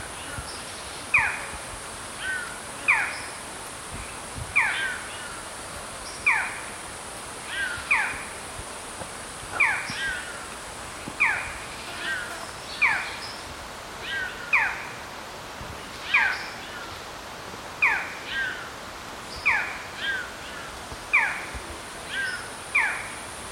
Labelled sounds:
Barred Forest Falcon (Micrastur ruficollis)
- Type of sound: song